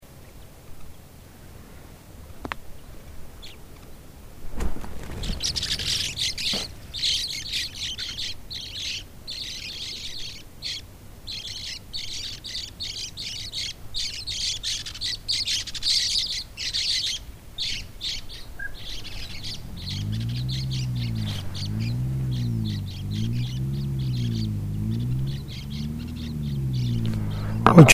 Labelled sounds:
Mountain Parakeet (Psilopsiagon aurifrons)
- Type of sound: song
- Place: Abra Pampa, Cochinoca, Jujuy Province, Argentina
- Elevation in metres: 3500
- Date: 2013-01-19 12:00